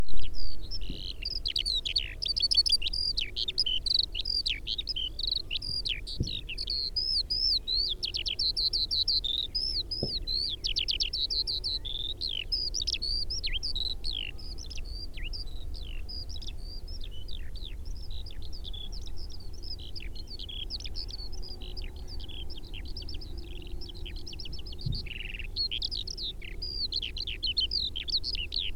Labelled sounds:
Eurasian Skylark (Alauda arvensis)
- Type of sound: song
- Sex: male
- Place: Ryedale (near West Lutton), North Yorkshire, England, United Kingdom
- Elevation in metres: 100
- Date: 2012-03-31 08:47
- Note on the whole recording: Skylark soundscape ... not filtered ... parabolic ... bird scarers